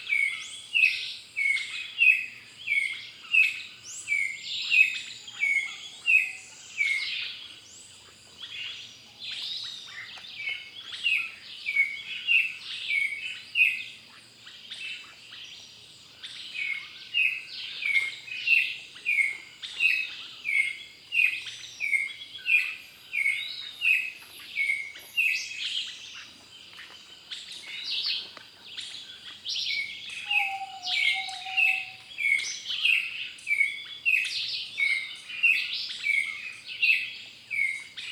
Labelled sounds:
Red-crowned Ant Tanager (Habia rubica)
- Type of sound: song